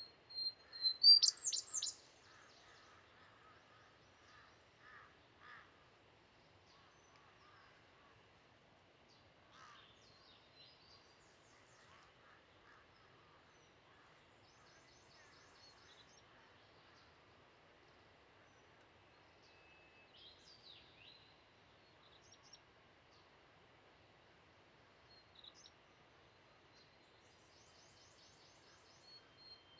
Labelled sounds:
Indian Blue Robin (Larvivora brunnea)
- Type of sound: song